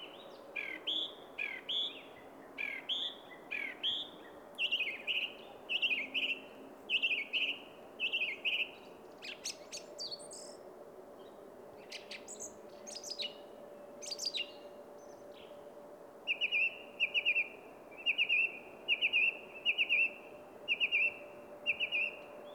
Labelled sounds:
Song Thrush (Turdus philomelos)
- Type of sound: song